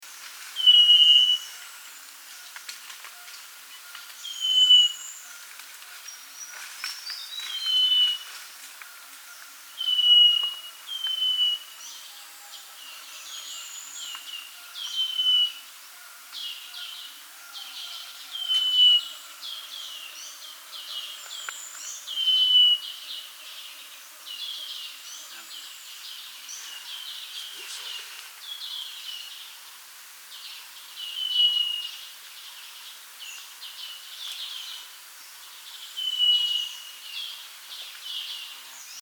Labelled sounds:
Eyebrowed Wren-Babbler (Napothera epilepidota)
- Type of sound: song
- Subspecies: diluta
- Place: Mount Kerinci, West Sumatra, Sumatra, Indonesia
- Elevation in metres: 2500
- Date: 2016-07-03 09:12
- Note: Same bird as XC409560